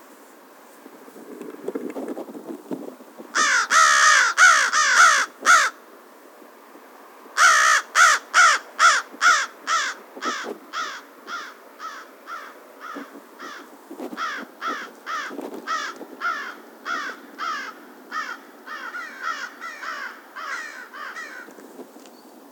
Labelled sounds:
American Crow (Corvus brachyrhynchos)
- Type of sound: call